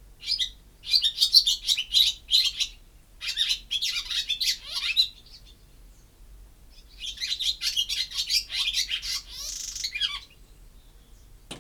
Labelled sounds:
Barn Swallow (Hirundo rustica)
- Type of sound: call